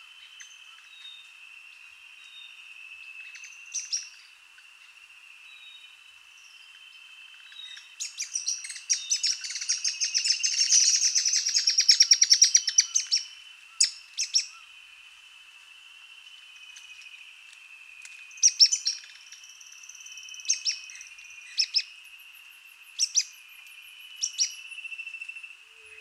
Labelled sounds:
Streak-capped Spinetail (Cranioleuca hellmayri)
- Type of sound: song